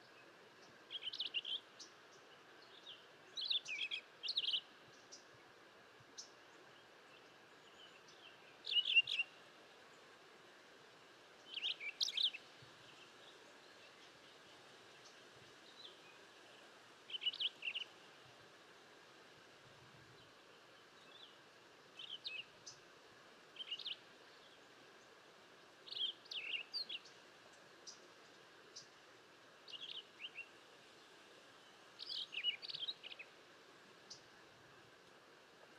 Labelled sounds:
Townsend's Solitaire (Myadestes townsendi)